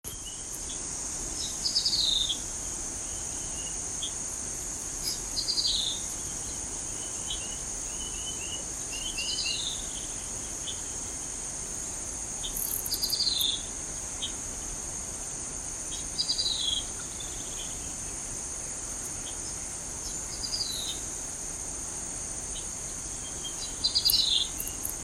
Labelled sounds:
Chattering Cisticola (Cisticola anonymus)
- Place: Bakoumba, Lekoko, Haut-Ogooue, Gabon
- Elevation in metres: 550
- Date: 2021-06-03 15:16
- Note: From the edge of a forest, close to a swamp